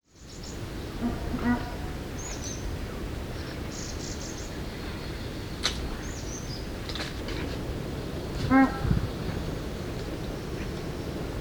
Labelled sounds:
Bar-headed Goose (Anser indicus)
- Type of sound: flight call
- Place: near Mangengoth, Helambu region, Nepal
- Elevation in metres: 3300
- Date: 2023-03-09 08:00
- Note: At least two birds flying high overhead and calling